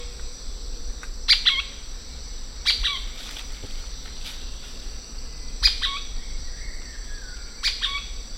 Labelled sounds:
Olive-backed Foliage-gleaner (Automolus infuscatus)
- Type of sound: call
- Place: Bolpebra (near Centro), Nicolas Suarez, Departamento de Pando, Bolivia
- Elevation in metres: 280
- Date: 2021-10-08 08:41
- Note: there were two birds